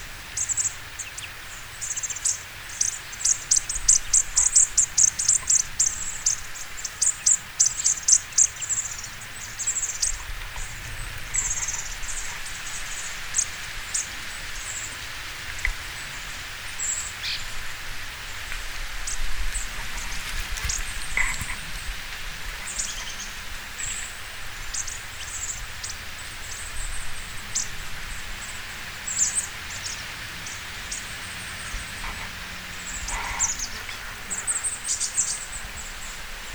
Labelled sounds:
American Bushtit (Psaltriparus minimus)
- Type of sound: call